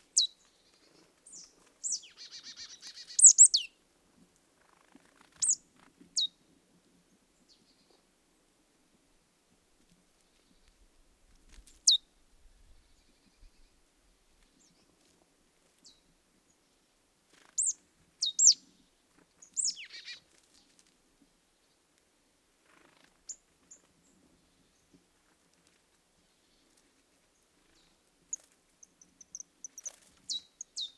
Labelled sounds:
Marsh Tit (Poecile palustris)
- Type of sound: call